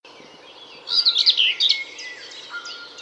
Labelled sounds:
Common Whitethroat (Curruca communis)
- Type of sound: song
- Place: Geel, Antwerpen, Vlaanderen, Belgium
- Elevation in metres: 20
- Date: 2020-05-03 06:55